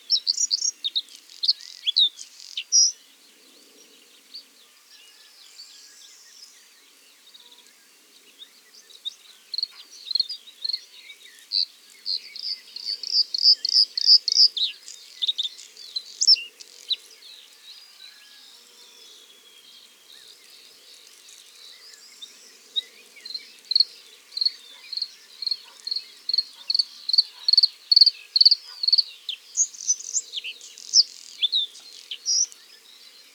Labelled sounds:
Bluethroat (Luscinia svecica)
- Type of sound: song